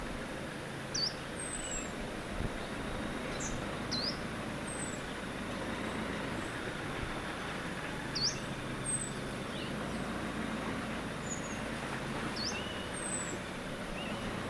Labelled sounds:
Coal Tit (Periparus ater)
- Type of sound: call
- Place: Arrondissement de Lannion (near Pleubian), Côtes-d'Armor, Bretagne, France
- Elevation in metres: 30
- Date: 2021-11-19 16:30